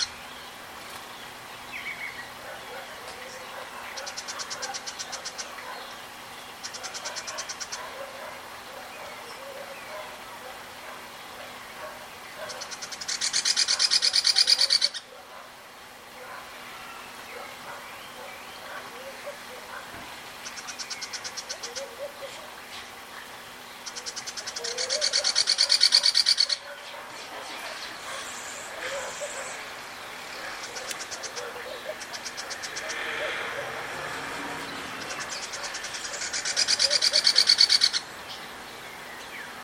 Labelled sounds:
Cardinal Woodpecker (Dendropicos fuscescens)
- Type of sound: call